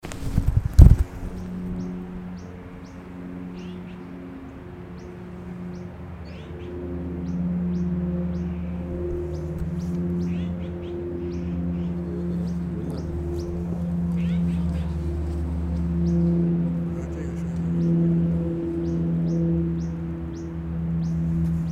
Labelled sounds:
Chinese Leaf Warbler (Phylloscopus yunnanensis)
- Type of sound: call
- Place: Shahe, Beijing, China
- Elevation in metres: 40
- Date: 2021-10-22 08:30